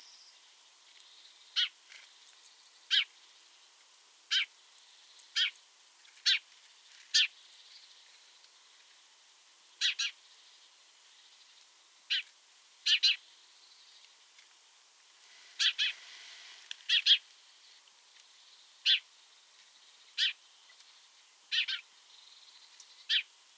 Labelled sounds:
House Sparrow (Passer domesticus)
- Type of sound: alarm call, call, various calls
- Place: Ablis, Yvelines, Île-de-France, France
- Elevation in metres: 160
- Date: 2018-12-25 09:30